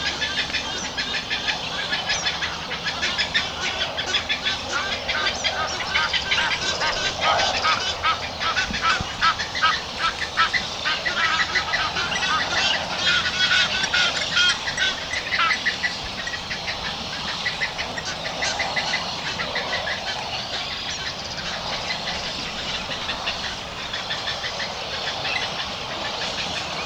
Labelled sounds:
Black-headed Heron (Ardea melanocephala)
- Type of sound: begging call